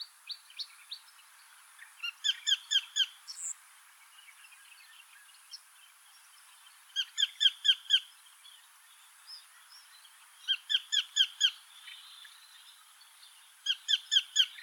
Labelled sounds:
Collared Kingfisher (Todiramphus chloris)
- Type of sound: call